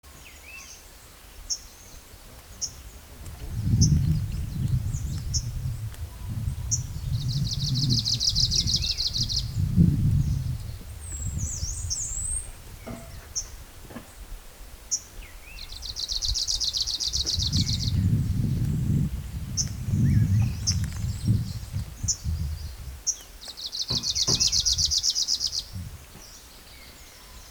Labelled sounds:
Arctic Warbler (Phylloscopus borealis)
- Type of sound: song
- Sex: male
- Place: Khasanskiy rayon, Primorskiy kray, Russian Federation
- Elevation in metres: 130
- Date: 2015-05-15 08:00